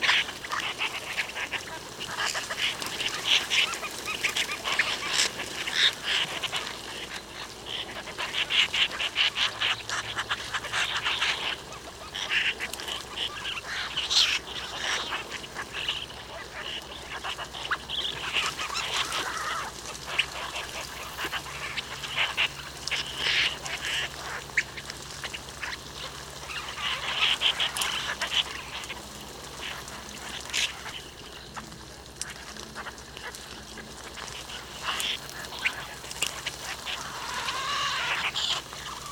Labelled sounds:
Yellow-headed Blackbird (Xanthocephalus xanthocephalus)
- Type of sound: call